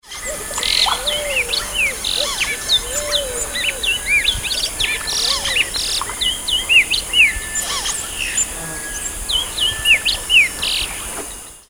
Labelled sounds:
Black-billed Seed Finch (Sporophila atrirostris)
- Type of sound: song
- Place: Amazon Manu Lodge, Madre de Dios, Peru
- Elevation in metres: 260
- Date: 2011-09-28 16:21
- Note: Male after playback. Sitting 1 m. up in bush in grassy margin of oxbow lake